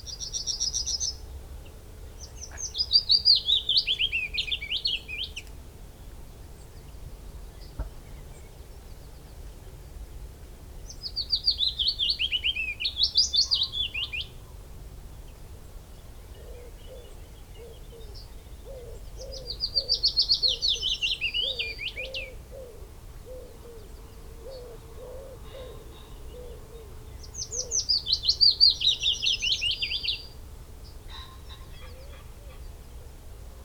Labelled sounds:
Willow Warbler (Phylloscopus trochilus)
- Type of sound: song